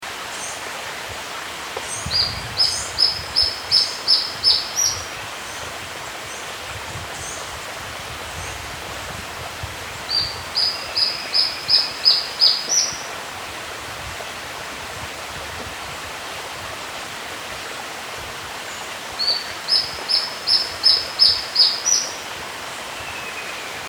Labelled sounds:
Magdalena Antbird (Sipia palliata)
- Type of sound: song
- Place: RNA Arrierito Antioqueño, Anorí, Antioquia, Colombia
- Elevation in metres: 1800
- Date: 2014-03-05 08:30